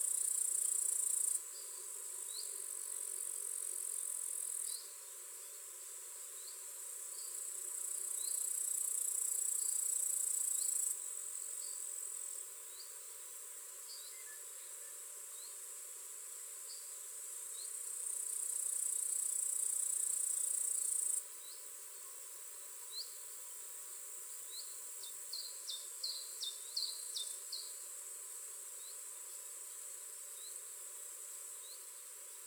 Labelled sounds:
Common Chiffchaff (Phylloscopus collybita)